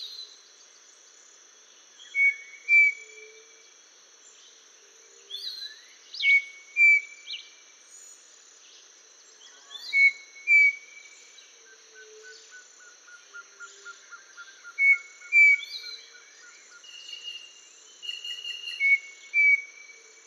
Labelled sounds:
Striped Cuckoo (Tapera naevia)
- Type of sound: song